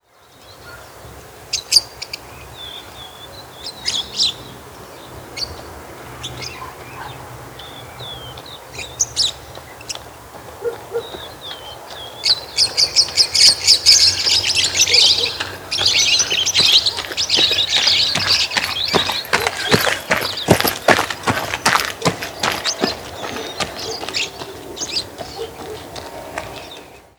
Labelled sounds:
Fischer's Lovebird (Agapornis fischeri)
- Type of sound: call, flight call
- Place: Luz de Tavira, Tavira, Faro, Portugal
- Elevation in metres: 0
- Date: 2022-10-08 18:28
- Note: Bando de seis aves. / Flock of six birds. Editing: Audacity (High-pass filter 250Hz/6dB, sound normalized to -3dB)